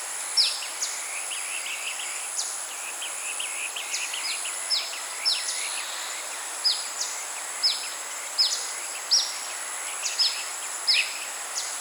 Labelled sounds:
Brown-throated Sunbird (Anthreptes malacensis)
- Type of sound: call